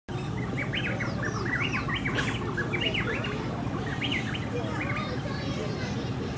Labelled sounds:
Varied Honeyeater (Gavicalis versicolor)
- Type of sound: song
- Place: Cairns, Queensland, Australia
- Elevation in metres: 0
- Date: 2013-04-27 08:00
- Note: Singing in treehouse playground in canopy